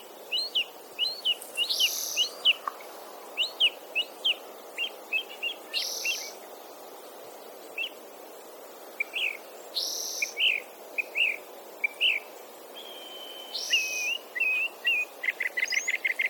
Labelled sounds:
Northern Mockingbird (Mimus polyglottos)
- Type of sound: song